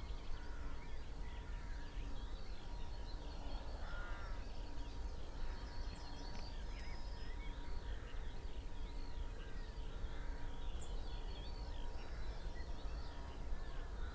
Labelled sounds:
Carrion Crow (Corvus corone)